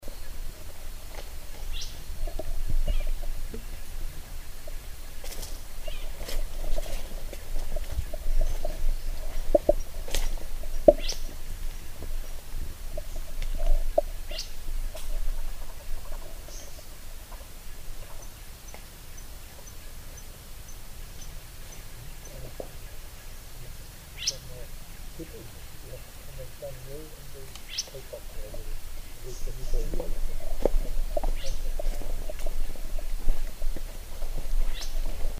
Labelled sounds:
Cachar Bulbul (Iole cacharensis)
- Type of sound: call
- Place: Rangamati Sadar Upazila, Rangamati Hill District, Chittagong Division, Bangladesh
- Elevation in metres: 190
- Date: 2013-11-26 09:30